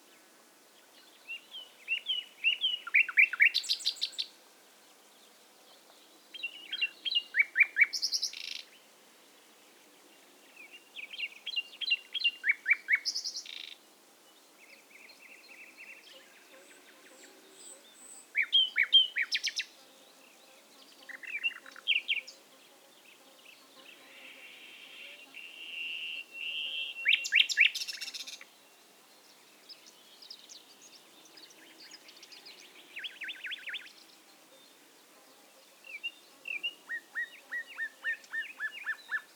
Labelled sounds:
Common Nightingale (Luscinia megarhynchos)
- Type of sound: song